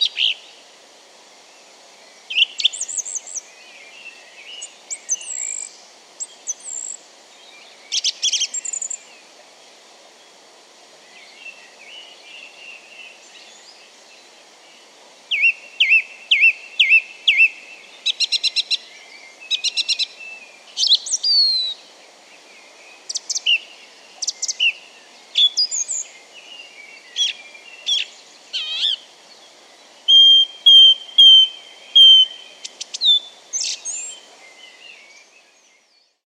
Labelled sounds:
Song Thrush (Turdus philomelos)
- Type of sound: song